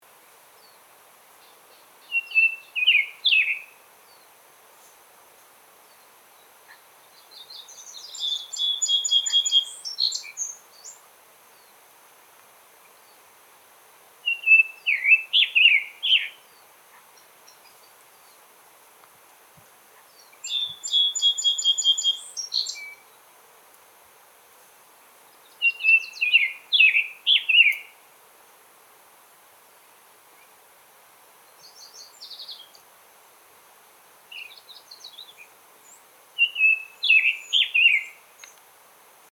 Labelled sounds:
Summer Tanager (Piranga rubra)
- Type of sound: song
- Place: Lincoln Ranch, Bill Williams River, Arizona, United States
- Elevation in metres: 260
- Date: 2022-05-14 09:00